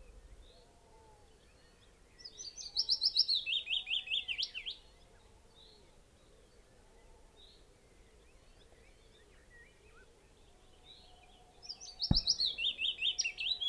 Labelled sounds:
Willow Warbler (Phylloscopus trochilus)
- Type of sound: song